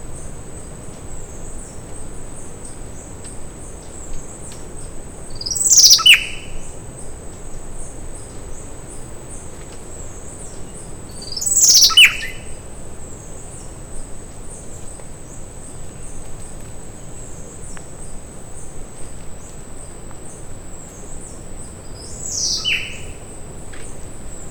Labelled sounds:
Bay Wren (Cantorchilus nigricapillus)